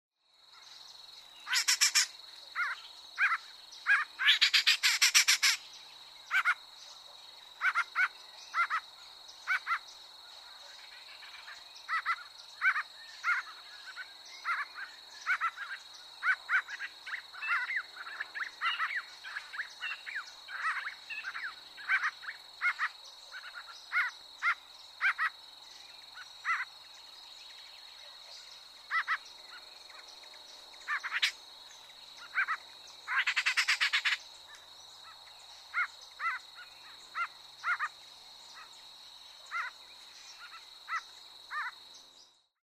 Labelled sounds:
Rufous-backed Wren (Campylorhynchus capistratus)
- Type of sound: call
- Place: Finca El Zur, Escuintla, Guatemala
- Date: 2024-02-10 07:00